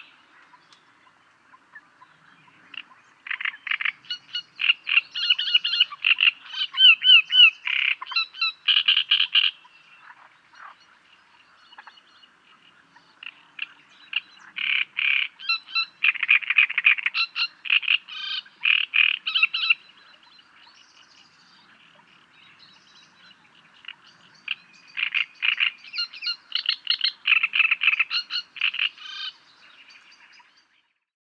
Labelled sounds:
Great Reed Warbler (Acrocephalus arundinaceus)
- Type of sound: song